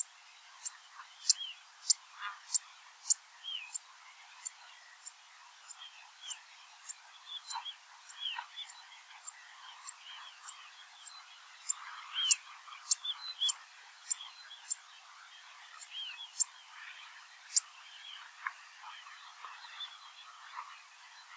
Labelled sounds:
Socotra Cisticola (Cisticola haesitatus)
- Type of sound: song